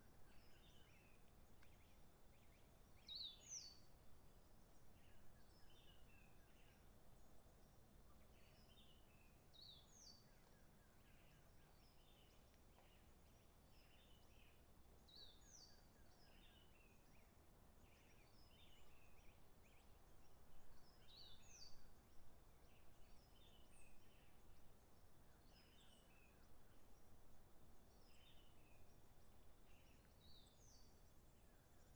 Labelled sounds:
Bolivian Brushfinch (Atlapetes rufinucha)
- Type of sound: call